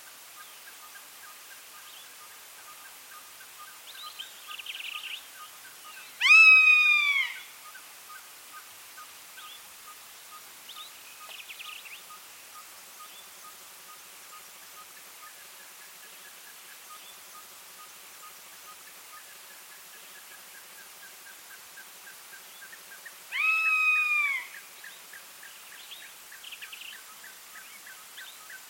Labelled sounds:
Long-crested Eagle (Lophaetus occipitalis)
- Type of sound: call